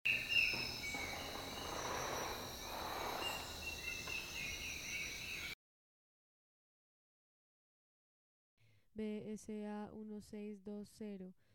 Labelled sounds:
Blue-throated Piping Guan (Pipile cumanensis)
- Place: PNN Chiribiquete, mesay Alto, Colombia
- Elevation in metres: 350
- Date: 2000-01-01